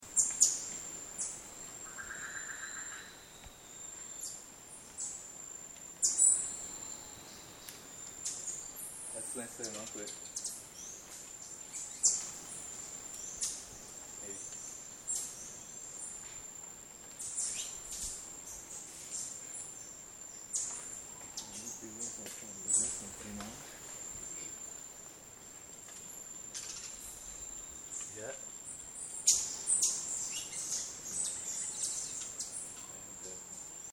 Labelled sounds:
Tawny-crested Tanager (Tachyphonus delatrii)
- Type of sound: call
- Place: Esmeraldas, Ecuador
- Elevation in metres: 240
- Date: 2012-12-16 12:00